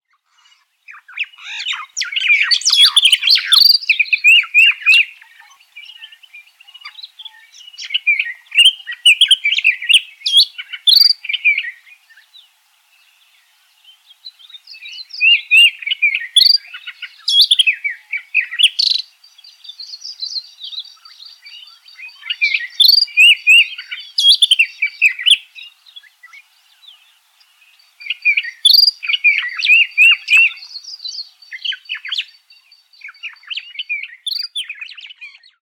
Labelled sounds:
White-throated Robin-Chat (Cossypha humeralis)
- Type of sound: song
- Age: adult
- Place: Ditsobotla Local Municipality (near Dupperspos), Ngaka Modiri Molema, North West, South Africa
- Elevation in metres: 1500
- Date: 2020-11-20 05:00
- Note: Early morning call with other birds among thick stand of thorn trees. Amplification Peak -3.0dB, Noise Reduction 6dB, Spectral delete applied